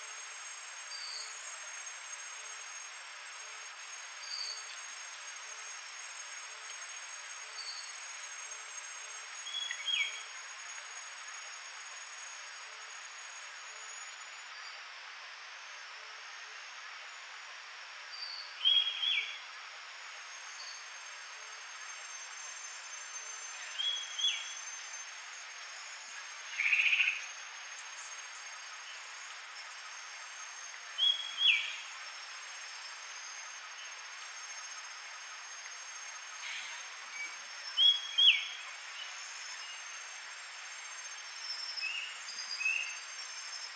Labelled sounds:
Stuhlmann's Starling (Poeoptera stuhlmanni)